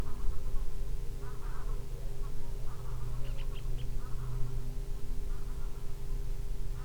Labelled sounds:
Ring Ouzel (Turdus torquatus)
- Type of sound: nocturnal flight call
- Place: Minnertsga, Waadhoeke, Friesland, Netherlands
- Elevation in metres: 0
- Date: 2023-04-30 02:00